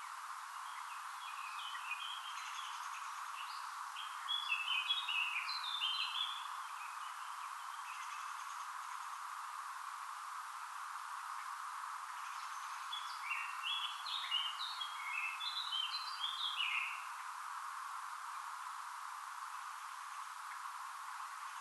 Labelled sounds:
Eurasian Blackcap (Sylvia atricapilla)
- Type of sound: song